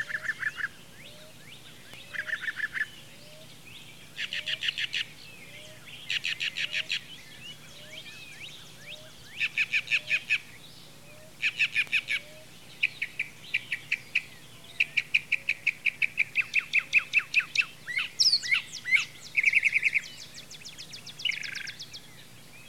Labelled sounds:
Northern Mockingbird (Mimus polyglottos)
- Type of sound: song